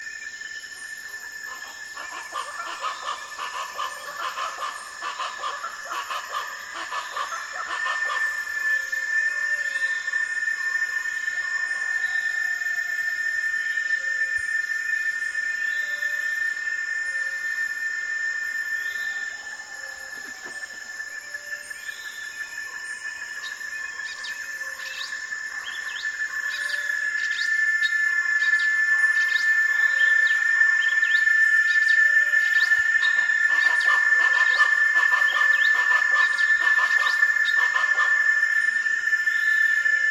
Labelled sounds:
Little Chachalaca (Ortalis motmot)
- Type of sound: song
- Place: Saül, French Guiana
- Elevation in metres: 220
- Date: 2017-08-25 06:30
- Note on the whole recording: At dawn, next to the village of Saül